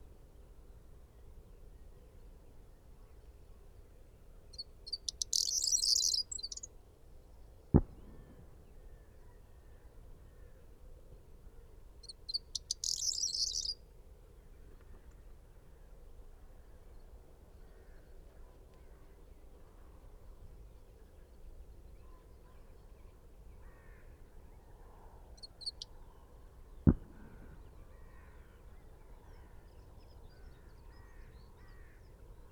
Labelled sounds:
Corn Bunting (Emberiza calandra)
- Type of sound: song